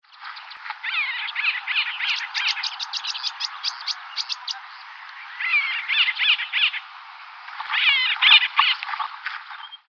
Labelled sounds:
Black-lored Babbler (Turdoides sharpei)
- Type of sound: call
- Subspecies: sharpei
- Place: Ruma National Park, Kenya
- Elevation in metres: 1220
- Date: 2014-11-06 17:45
- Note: One of four or five birds in the group